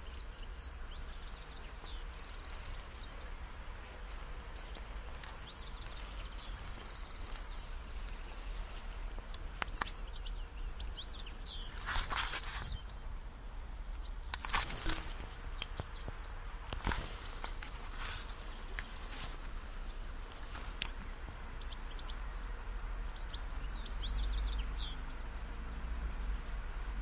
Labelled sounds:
European Goldfinch (Carduelis carduelis)